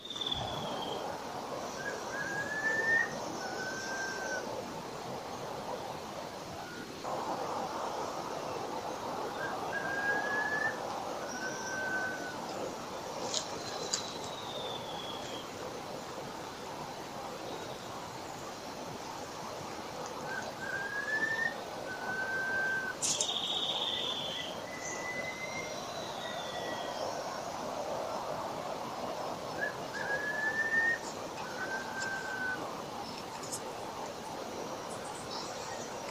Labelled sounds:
Western Striolated Puffbird (Nystalus obamai)
- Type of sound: song
- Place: V/ San Martin Mocoa, Putumayo, Colombia
- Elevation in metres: 1300
- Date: 2015-12-12 08:00
- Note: Representa el primer registro de esta especie para Colombia, localizado en la Vereda San Martín, Mocoa, Putumayo